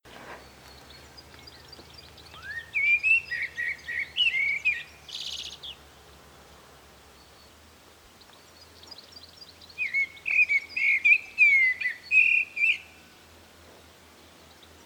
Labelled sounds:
Common Blackbird (Turdus merula)
- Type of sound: song
- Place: Redondo, Redondo Municipality, Évora District, Portugal
- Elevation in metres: 355
- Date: 2014-11-01 15:30
- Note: ik heb het geluid versterkt met +4dB